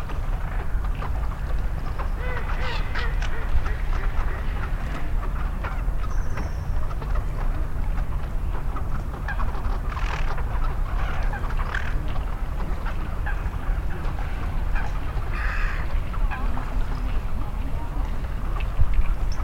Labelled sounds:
Tufted Duck (Aythya fuligula)
- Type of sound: call